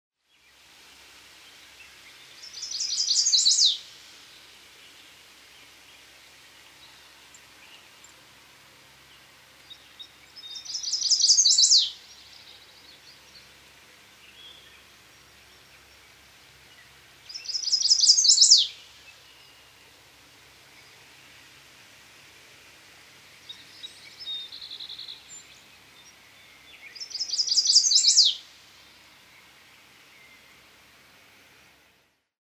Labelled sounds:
Chestnut-sided Warbler (Setophaga pensylvanica)
- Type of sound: song
- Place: Springfield Nature Area, Vermont, United States
- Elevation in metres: 160
- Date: 2012-05-13 11:38